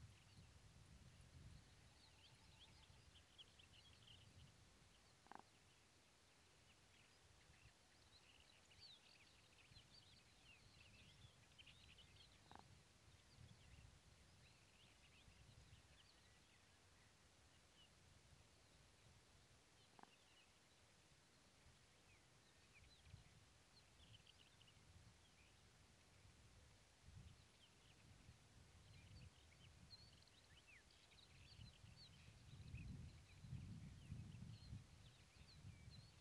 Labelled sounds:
Rock Ptarmigan (Lagopus muta)
- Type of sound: song